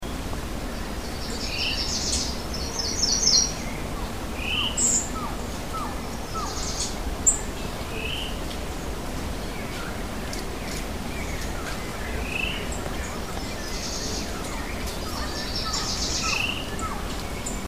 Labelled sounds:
Aztec Thrush (Ridgwayia pinicola)
- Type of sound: song
- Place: Montitlán, Cuauhtémoc Municipality, Colima, Colima, Mexico
- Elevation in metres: 2000
- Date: 2021-04-18 10:00
- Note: hábitat de pino encino, cerca al lahar